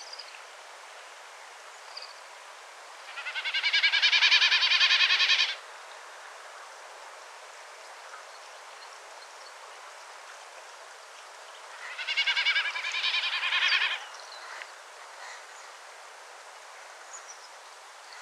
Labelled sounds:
Common Snipe (Gallinago gallinago)